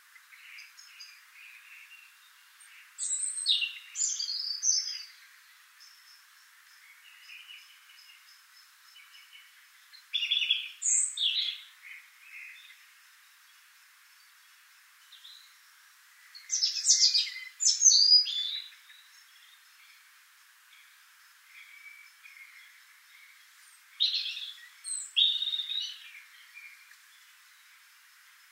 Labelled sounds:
European Robin (Erithacus rubecula)
- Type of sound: song